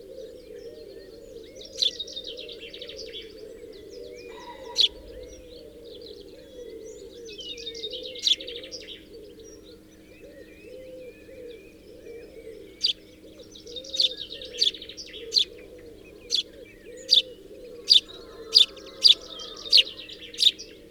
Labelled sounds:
House Sparrow (Passer domesticus)
- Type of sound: call